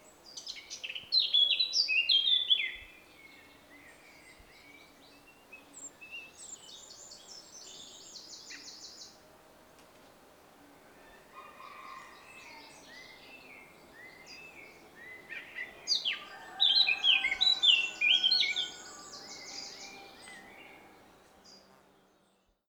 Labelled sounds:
Eurasian Blackcap (Sylvia atricapilla)
- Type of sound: song